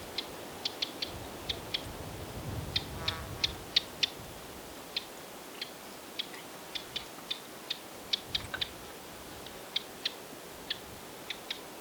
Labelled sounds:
Subalpine Warbler (Sylvia cantillans)